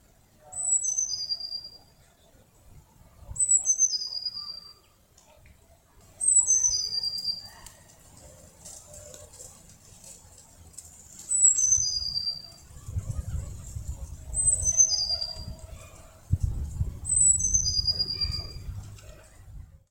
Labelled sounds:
Eurasian Blue Tit (Cyanistes caeruleus)
- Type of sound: song
- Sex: male
- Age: adult
- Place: Cossato, Provincia di Biella, Piemonte, Italy
- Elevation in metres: 260
- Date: 2024-02-13 14:30